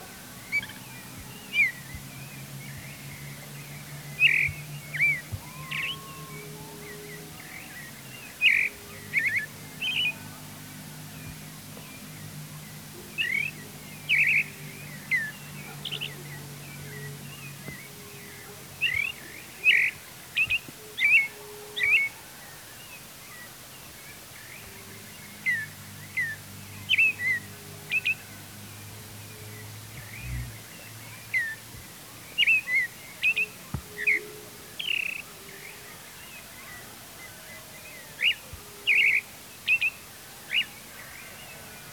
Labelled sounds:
Creamy-bellied Thrush (Turdus amaurochalinus)
- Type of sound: song